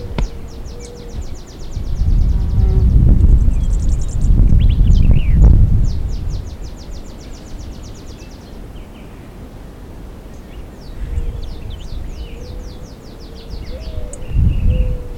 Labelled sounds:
White-eyed Vireo (Vireo griseus)
- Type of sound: song